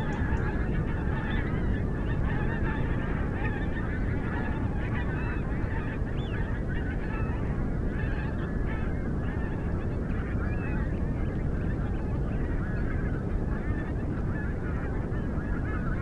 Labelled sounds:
Pink-footed Goose (Anser brachyrhynchus)